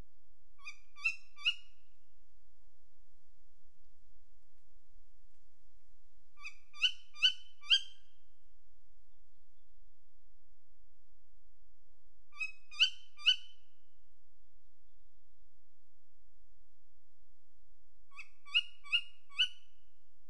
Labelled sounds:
Tawny Owl (Strix aluco)
- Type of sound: call